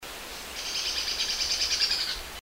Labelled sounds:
Ladder-backed Woodpecker (Dryobates scalaris)
- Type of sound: call
- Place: Lost Maples State Park, Bandera County, Texas, United States
- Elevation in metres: 550
- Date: 2013-06-28 11:30